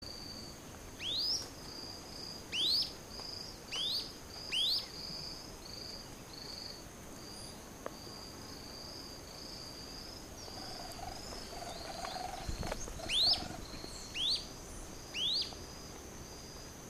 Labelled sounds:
Long-tailed Tyrant (Colonia colonus)
- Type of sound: call
- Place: 3 km NE of Junin, Barbacoas, Nariño, Colombia
- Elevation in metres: 950
- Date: 2016-08-14 11:00